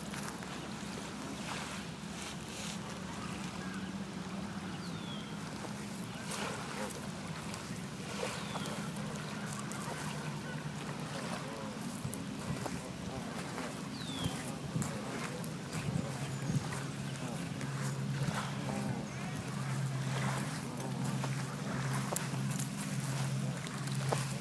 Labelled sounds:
Canada Goose (Branta canadensis)